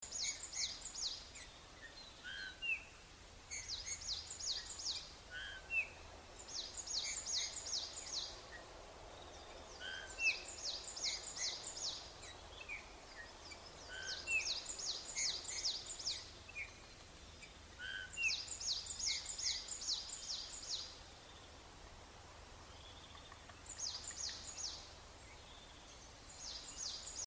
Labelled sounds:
Eurasian Bullfinch (Pyrrhula pyrrhula)
- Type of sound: song
- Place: Königstuhl Heidelberg, Germany
- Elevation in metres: 550
- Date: 2019-02-20 11:29